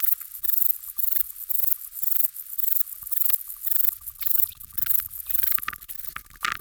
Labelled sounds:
Grey Bush-Cricket (Platycleis albopunctata)
- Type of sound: calling song
- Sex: male
- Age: adult
- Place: Evritania, Oxia-Geb. Katafigion Grameni Oxia (21° 58' E, 38° 46' N), elev. 1650 m, coll. K.-G. & M. Heller, location: loc_HEL01012, Greece
- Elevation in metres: 1650
- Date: 2001-07-27
- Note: original filename: PLAL0101.wav, nach Tagebuch Feldaufnahme